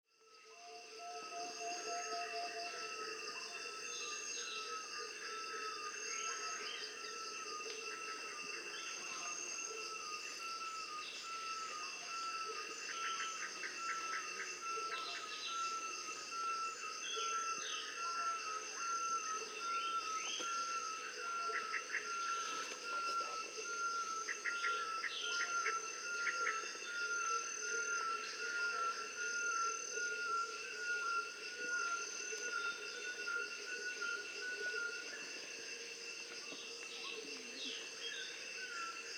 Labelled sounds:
Olive Long-tailed Cuckoo (Cercococcyx olivinus)
- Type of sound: song
- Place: Abrufo forest, Ghana
- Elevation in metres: 190
- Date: 2017-11-10 08:25